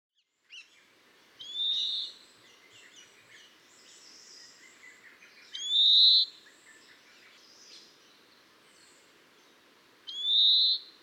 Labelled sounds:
Grey-capped Greenfinch (Chloris sinica)
- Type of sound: song
- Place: Tairo-Ike, Miyakejima, Japan
- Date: 2015-05-21 11:00